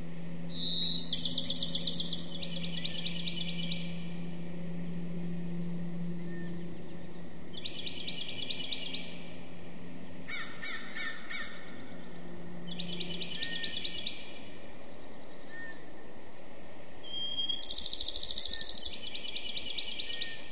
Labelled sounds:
Bachman's Sparrow (Peucaea aestivalis)
- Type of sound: song